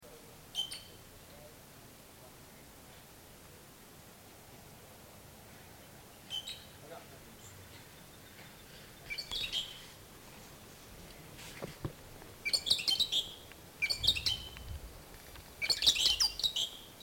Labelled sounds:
Crescent Honeyeater (Phylidonyris pyrrhopterus)
- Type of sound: song, people speaking
- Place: Freycinet National Park (near Freycinet), Glamorgan-Spring Bay Council, Tasmania, Australia
- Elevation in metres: 10
- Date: 2022-04-14 08:00